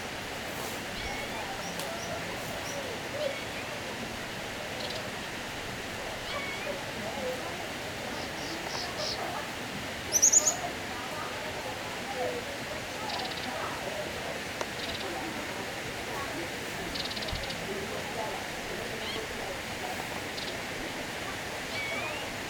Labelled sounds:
Orange-crowned Oriole (Icterus auricapillus)
- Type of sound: call